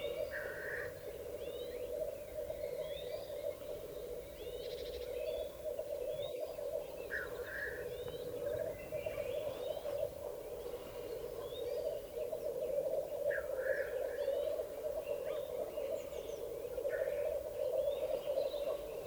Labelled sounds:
Black Grouse (Lyrurus tetrix)
- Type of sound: lekking/play